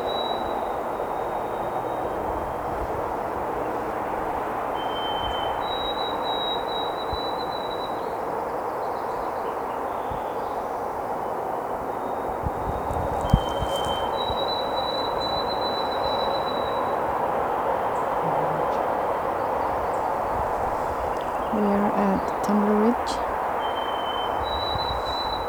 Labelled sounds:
White-throated Sparrow (Zonotrichia albicollis)